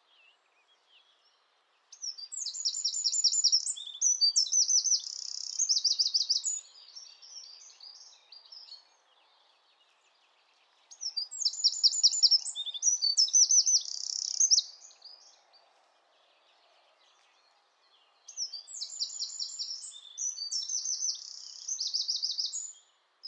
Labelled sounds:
Eurasian Wren (Troglodytes troglodytes)
- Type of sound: song